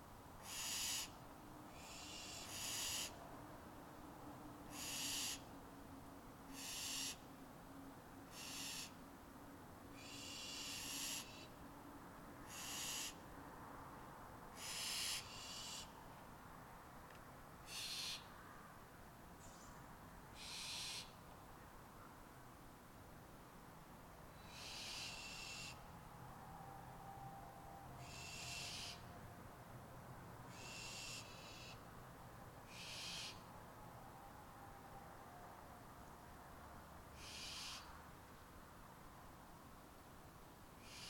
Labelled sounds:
Western Barn Owl (Tyto alba)